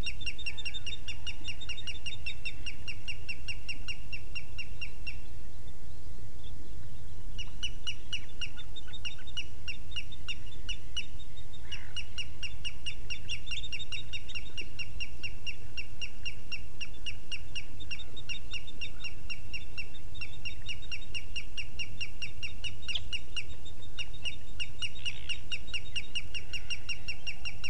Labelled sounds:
Common Greenshank (Tringa nebularia)
- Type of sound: call